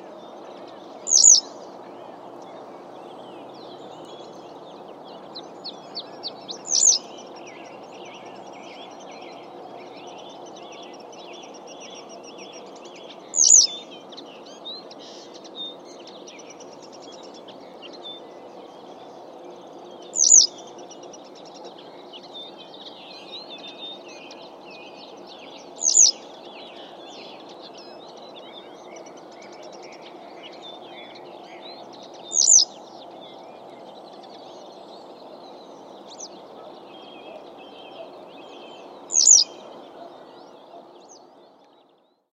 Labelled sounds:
Western Yellow Wagtail (Motacilla flava)
- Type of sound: call